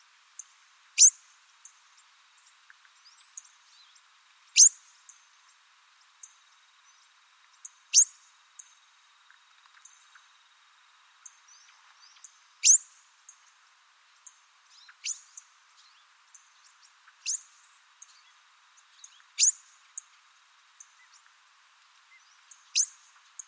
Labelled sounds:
Pampa Finch (Embernagra platensis)
- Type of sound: call
- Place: Bosque Siberia, Santa Cruz, Bolivia
- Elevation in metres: 2600
- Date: 2015-05-06 12:30